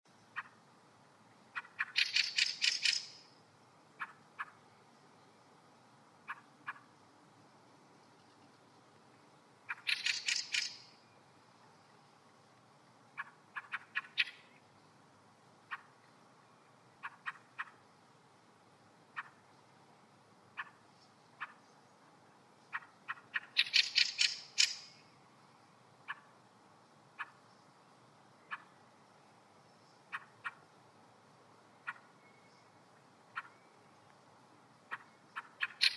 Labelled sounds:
Fieldfare (Turdus pilaris)
- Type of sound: call
- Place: Uppsala, Sweden
- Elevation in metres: 50
- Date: 2011-06-22 02:00